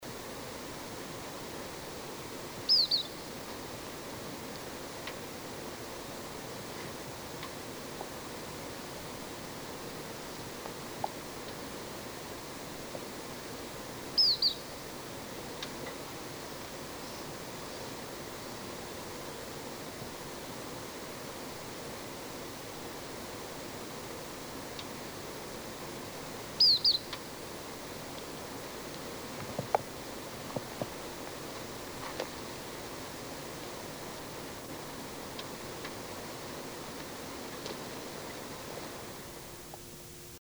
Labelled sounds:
Tumbes Pewee (Contopus punensis)
- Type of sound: call, song
- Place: Cajamarca: W Balsas, Peru
- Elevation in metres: 1650
- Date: 1983-09-12